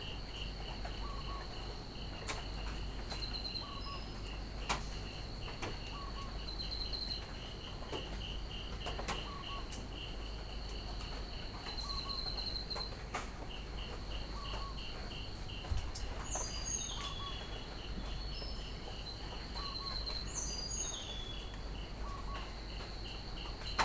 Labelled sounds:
Zebra Dove (Geopelia striata)
- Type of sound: call